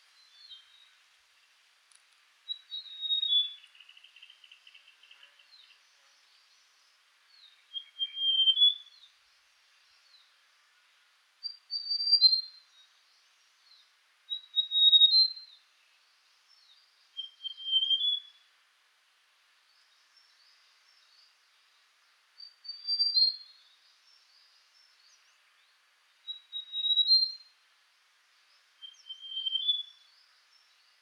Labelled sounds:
Mountain Tailorbird (Phyllergates cucullatus)
- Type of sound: song